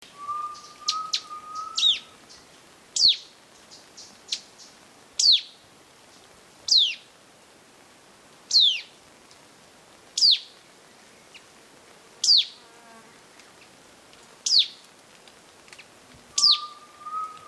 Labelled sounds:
Black-throated Antbird (Myrmophylax atrothorax)
- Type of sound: call
- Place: Barra do Bugres, Mato Grosso, Brazil
- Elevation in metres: 260
- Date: 2020-01-31 09:30